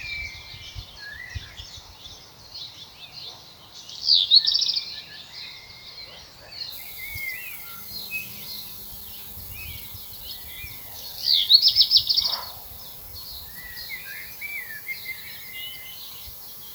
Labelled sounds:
Black Redstart (Phoenicurus ochruros)